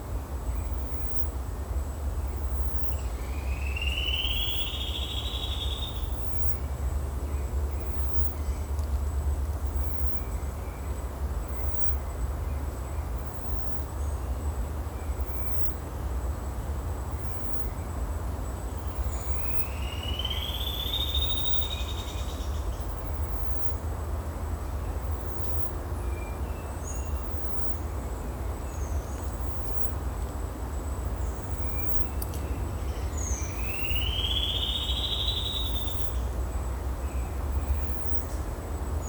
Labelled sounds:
Ceara Woodcreeper (Xiphorhynchus atlanticus)
- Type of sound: song
- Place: RVS Mata do Buraquinho, João Pessoa, Paraíba, Brazil
- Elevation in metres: 20
- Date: 2017-11-29 16:34
- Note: In the middle stratum of the forest. Singing at sunset